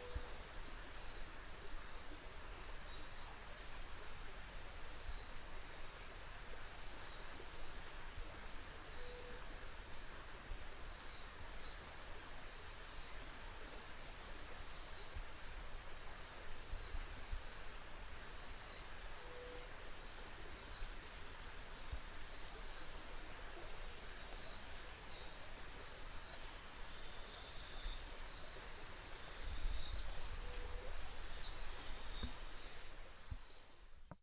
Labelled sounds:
Band-tailed Barbthroat (Threnetes ruckeri)
- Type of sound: song